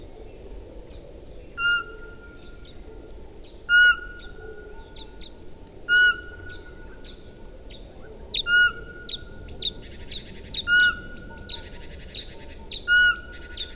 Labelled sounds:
Eurasian Pygmy Owl (Glaucidium passerinum)
- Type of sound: song
- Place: Rörsby, Uppsala, Uppsala län, Sweden
- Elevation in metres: 30
- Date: 2022-03-06 06:15
- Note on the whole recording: SNR 42dB(ISO/ITU)